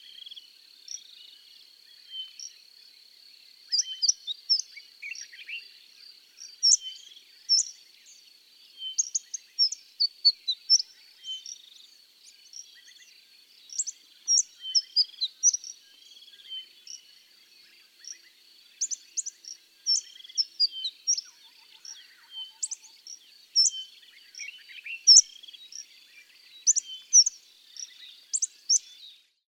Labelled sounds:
Short-winged Cisticola (Cisticola brachypterus)
- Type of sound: song